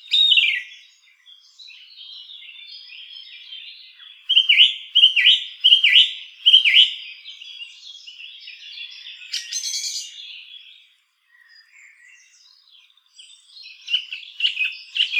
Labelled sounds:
Song Thrush (Turdus philomelos)
- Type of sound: song